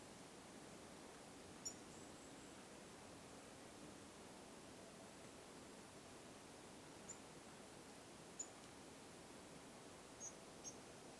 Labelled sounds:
Willow Tit (Poecile montanus)